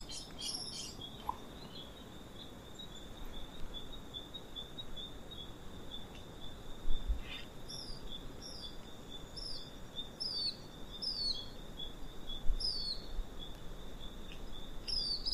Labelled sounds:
Lemon-browed Flycatcher (Conopias cinchoneti)
- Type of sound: call, song
- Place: Mistrato, Risaralda, Sendero el Sutu, Colombia
- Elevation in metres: 1500
- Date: 2016-07-04 11:00